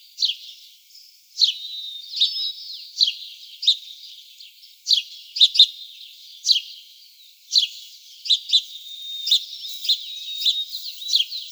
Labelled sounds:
House Sparrow (Passer domesticus)
- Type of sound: song
- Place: Myrtle Point, Coos County, Oregon, United States
- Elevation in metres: 10
- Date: 2021-04-30 10:04